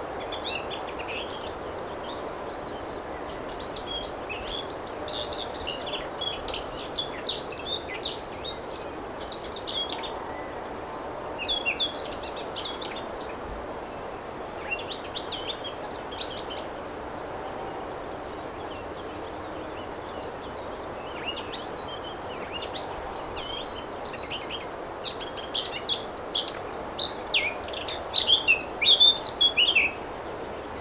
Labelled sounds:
Eurasian Blackcap (Sylvia atricapilla)
- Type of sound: song